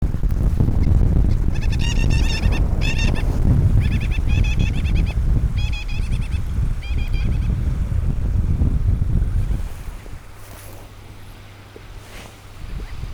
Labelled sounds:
Gull-billed Tern (Gelochelidon nilotica)
- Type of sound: flight call
- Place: Aral District, Kyzylorda Province, Kazakhstan
- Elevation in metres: 80
- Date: 2014-04-29 19:00